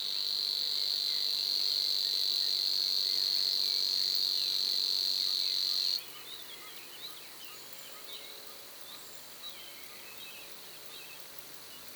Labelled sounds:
Savi's Warbler (Locustella luscinioides)